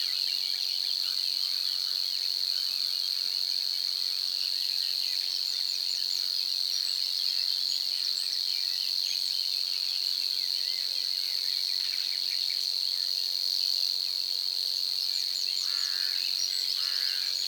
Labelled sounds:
Savi's Warbler (Locustella luscinioides)